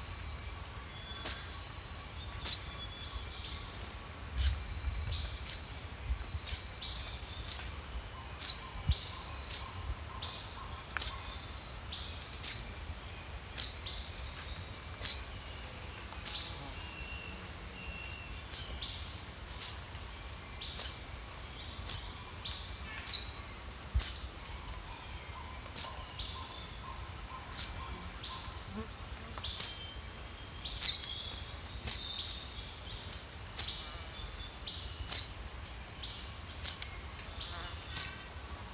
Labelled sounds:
Scarlet-and-white Tanager (Chrysothlypis salmoni)
- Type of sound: duet